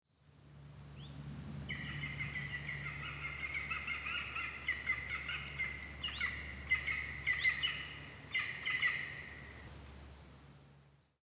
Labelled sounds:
European Green Woodpecker (Picus viridis)
- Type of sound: flight call
- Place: Naturpark Stromberg-Heuchelberg, Baden-Württemberg, Germany
- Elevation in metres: 340
- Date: 2015-10-09